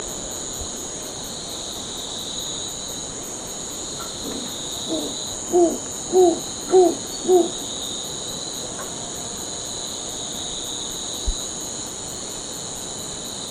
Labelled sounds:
Mottled Owl (Strix virgata)
- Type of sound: song
- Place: Roura, Beauséjour, French Guiana
- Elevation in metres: 110
- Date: 2018-11-22 20:30